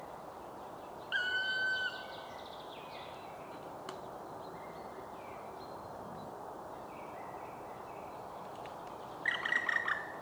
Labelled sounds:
Black Woodpecker (Dryocopus martius)
- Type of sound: call, flight call
- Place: Gaaden, Mödling District, Lower Austria, Austria
- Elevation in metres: 360
- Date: 2024-02-17 07:00
- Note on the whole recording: einige Sequenzen herausgeschnitten